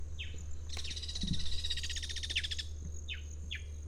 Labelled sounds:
Grey-headed Kingfisher (Halcyon leucocephala)
- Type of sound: call
- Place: Ashnil Aruba Lodge), Tsavo N. Park, Taita-Taveta County, Kenya
- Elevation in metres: 420
- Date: 2022-11-23 17:00